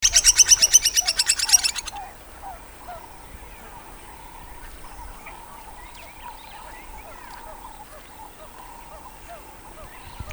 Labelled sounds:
Cardinal Woodpecker (Dendropicos fuscescens)
- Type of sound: Call
- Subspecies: lepidus
- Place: Lake Mburo National Park, Uganda
- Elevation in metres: 1230
- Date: 2012-03-16
- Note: Male flew in and greeted a perched female with this chattering rattle